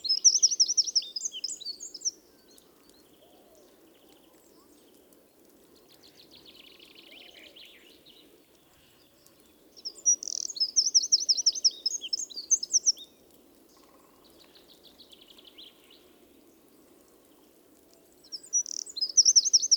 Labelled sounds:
Dunnock (Prunella modularis)
- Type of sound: song